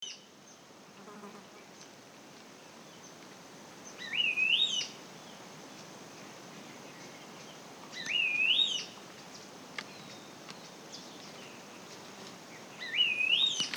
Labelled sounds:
Blue-winged Laughingthrush (Trochalopteron squamatum)
- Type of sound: song
- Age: adult
- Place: Salamgam Helipad, Arunachal Pradesh, India
- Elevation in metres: 1100
- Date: 2020-12-29 08:34